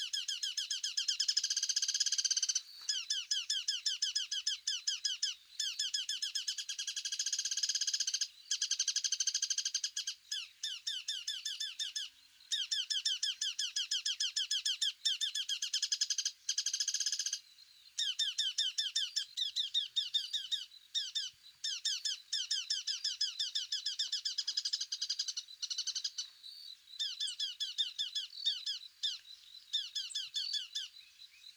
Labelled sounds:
Rufous-crowned Sparrow (Aimophila ruficeps)
- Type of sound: alarm call